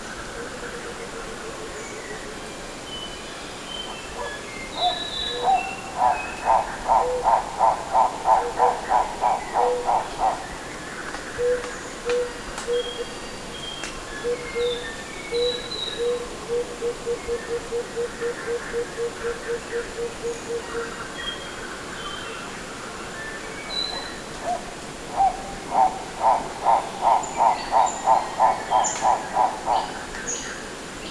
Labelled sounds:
Fischer's Turaco (Tauraco fischeri)
- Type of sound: song